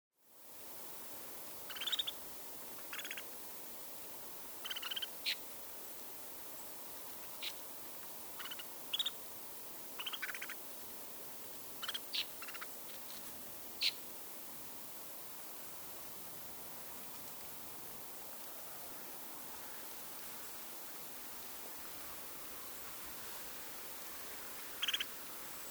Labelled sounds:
Snow Bunting (Plectrophenax nivalis)
- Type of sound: call, flight call
- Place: Forest Road 152 area, off of Gunflint Trail, Superior National Forest (near Grand Marais), Cook County, Minnesota, United States
- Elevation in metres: 550
- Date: 2014-10-27 11:19
- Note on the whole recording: 1/2 dozen foraging birds on a large gravel covered opening in the forest they flew away at end